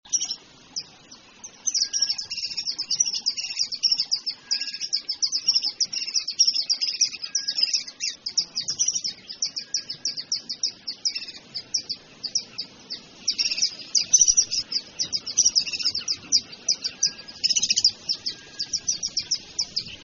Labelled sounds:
Malachite Kingfisher (Corythornis cristatus)
- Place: Okavango, Botswana
- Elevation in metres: 1000
- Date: 2007-09-01